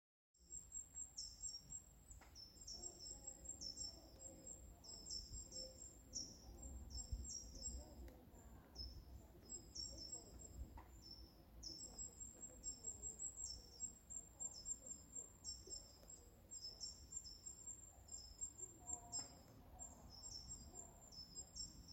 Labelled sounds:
Short-toed Treecreeper (Certhia brachydactyla)
- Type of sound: call, song
- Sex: male
- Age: adult
- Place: San Giovanni in Fiore, Provincia di Cosenza, Calabria, Italy
- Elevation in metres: 1100
- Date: 2021-11-12 15:10